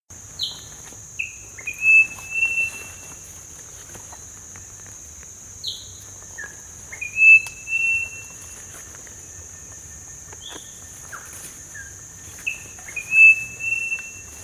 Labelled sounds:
Scaly-breasted Illadopsis (Illadopsis albipectus)
- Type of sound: song
- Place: Kibale (near Bigodi), Kamwenge, Western Region, Uganda
- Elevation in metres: 1200
- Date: 2023-07-02 08:30